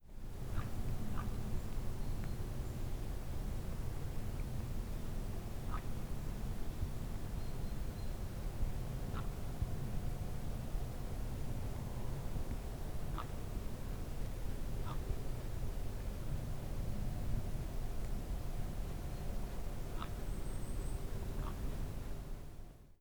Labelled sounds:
Northern Raven (Corvus corax)
- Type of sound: flight call
- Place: Naturpark Stromberg-Heuchelberg, Baden-Württemberg, Germany
- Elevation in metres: 280
- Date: 2016-10-16 17:30
- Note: A single bird in flight over forest